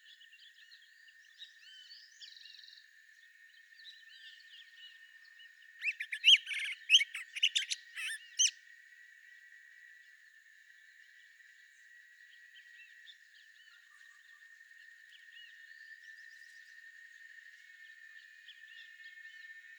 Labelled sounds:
Curve-billed Thrasher (Toxostoma curvirostre)
- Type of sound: song